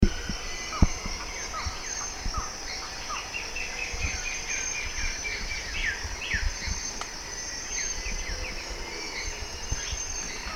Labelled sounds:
White-flanked Antwren (Myrmotherula axillaris)
- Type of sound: call
- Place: Parauapebas, Parauapebas, Pará, Brazil
- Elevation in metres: 170
- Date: 2015-02-09 07:30